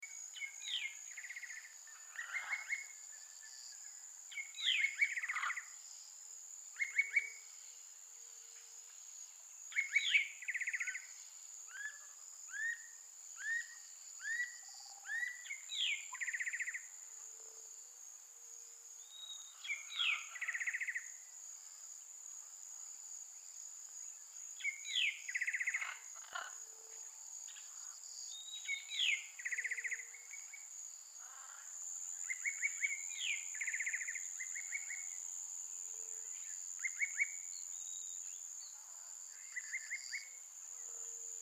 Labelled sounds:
Blue-grey Saltator (Saltator coerulescens)
- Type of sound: song
- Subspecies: azarae
- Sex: male
- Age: adult
- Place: Barba Azul Nature Reserve, Beni, Bolivia
- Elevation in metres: 150
- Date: 2021-11-15 06:19
- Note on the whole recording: first song type has a wren-like trill, then a more common song type